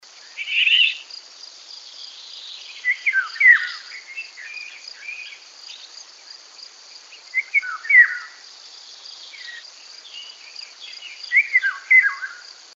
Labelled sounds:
Eurasian Golden Oriole (Oriolus oriolus)
- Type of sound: song
- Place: Domaine du Rey, Lignairolles, France
- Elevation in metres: 300
- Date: 2008-05-17
- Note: filtered for rain